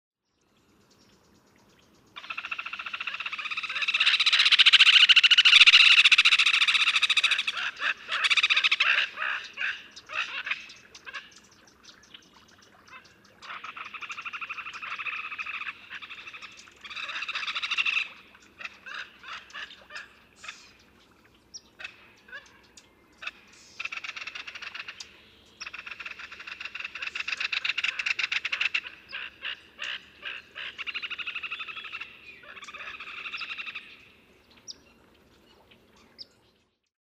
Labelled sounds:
Ringed Kingfisher (Megaceryle torquata)
- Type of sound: flight call
- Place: Salineno, Starr Co., TX, United States
- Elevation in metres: 60
- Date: 2017-12-16 07:52
- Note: pair interaction